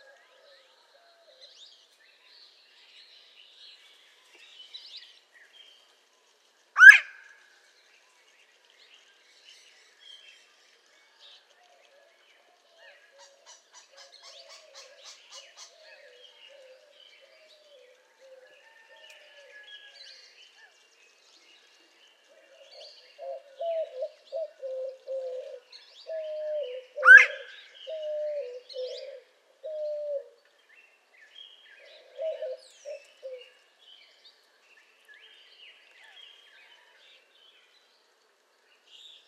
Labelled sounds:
Elegant Quail (Callipepla douglasii)